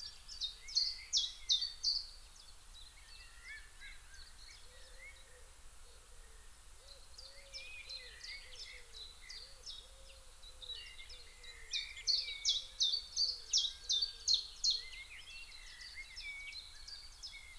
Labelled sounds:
Common Chiffchaff (Phylloscopus collybita)
- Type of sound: song